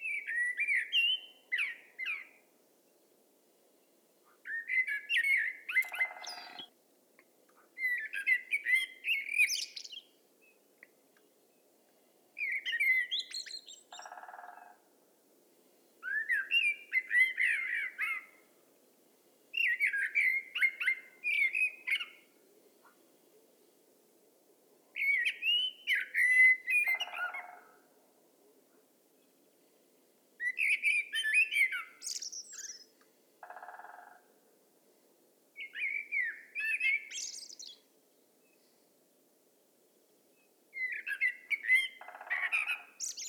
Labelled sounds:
Common Blackbird (Turdus merula)
- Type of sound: song